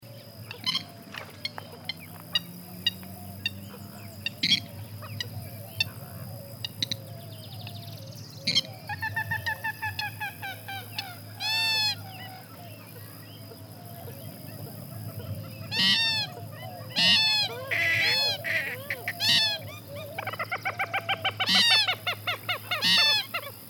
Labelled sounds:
Purple Gallinule (Porphyrio martinica)
- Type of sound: call
- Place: Laguna Cartagena WR, Lajas, Puerto Rico
- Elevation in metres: 10
- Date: 2014-03-10 08:55
- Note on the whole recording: Extended cut of various vocalizations including the guttural rail-like croak and many high-pitched whiny notes. Noise below 100Hz filtered. Habitat is wetland reserve amid dry tropical forest/agricultural area